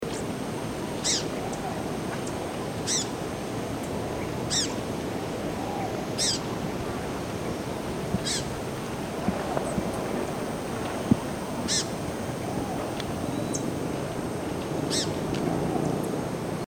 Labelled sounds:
Red-legged Honeycreeper (Cyanerpes cyaneus)
- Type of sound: call
- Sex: male
- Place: MUSA, Manaus, Amazonas, Brazil
- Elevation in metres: 120
- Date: 2018-10-09 07:00